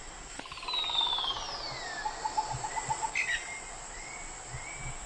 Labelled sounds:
Crested Oropendola (Psarocolius decumanus)
- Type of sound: song
- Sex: male
- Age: adult
- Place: Camp Site Sepriato2, Cusco, coordinates-11.49, -72.47, Peru
- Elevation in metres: 400
- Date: 2007-07-21 14:30
- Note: A single song of a solitary male in the canopy. The wing noise at the end was omitted